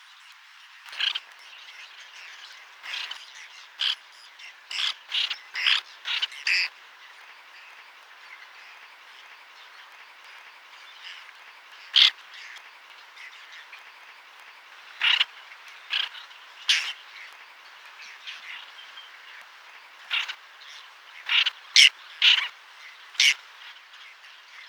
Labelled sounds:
White-winged Tern (Chlidonias leucopterus)
- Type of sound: call
- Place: Gorgova, Comuna Maliuc, Județul Tulcea, Romania
- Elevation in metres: 0
- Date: 2014-06-26 11:30